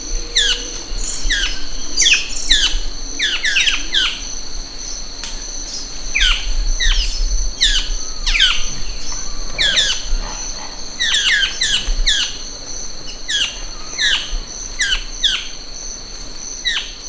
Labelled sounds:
Metallic Starling (Aplonis metallica)
- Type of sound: call
- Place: Bagaman Island, Calvados Chain, Milne Bay Province, Papua New Guinea
- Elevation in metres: 15
- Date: 2009-11-05 06:32